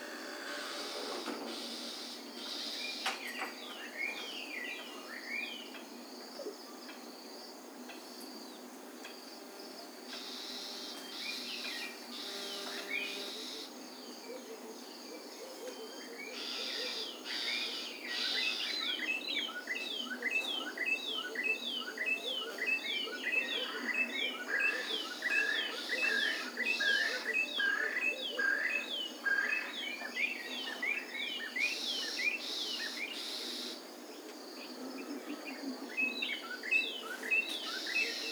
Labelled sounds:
Northern Fiscal (Lanius humeralis)